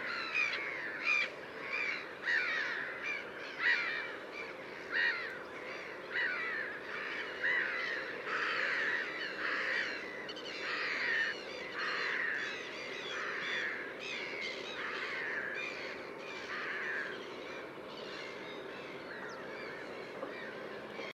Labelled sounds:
Black-headed Gull (Chroicocephalus ridibundus)
- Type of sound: flight call